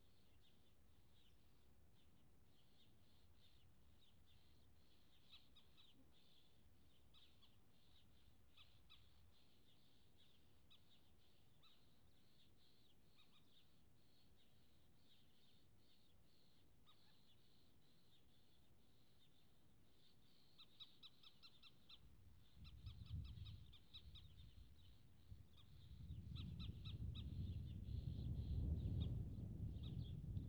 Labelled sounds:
Little Owl (Athene noctua)
- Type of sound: call